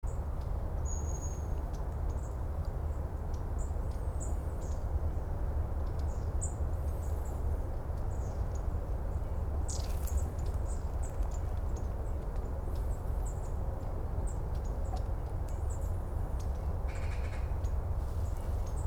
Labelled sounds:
Long-tailed Tit (Aegithalos caudatus)
- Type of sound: call
- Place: Cheboksary, gorod Cheboksary, Республика Чувашская - Чувашия, Russian Federation
- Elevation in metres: 190
- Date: 2013-10-31 11:00